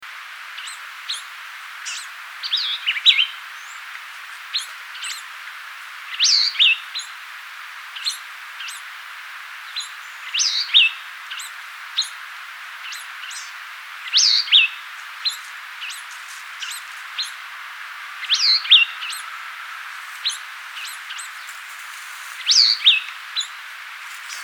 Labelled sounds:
Slaty Vireo (Vireo brevipennis)
- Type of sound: call, song
- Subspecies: browni
- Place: Carretera 175/Tuxtepec-Oaxaca--Km 200-205, Oaxaca, Mexico
- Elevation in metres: 1900
- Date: 2015-03-31 10:04
- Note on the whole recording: Same individual(s) as XC351111